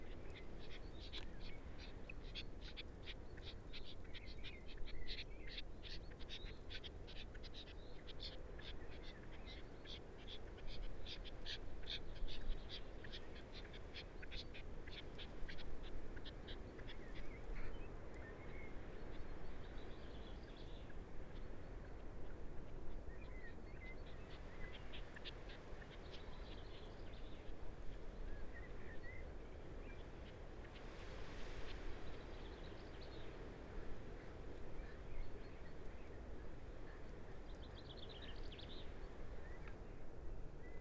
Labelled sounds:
Red-legged Partridge (Alectoris rufa)
- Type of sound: call
- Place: Ryedale District (near Helperthorpe), North Yorkshire, England, United Kingdom
- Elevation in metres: 80
- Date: 2016-04-18 06:03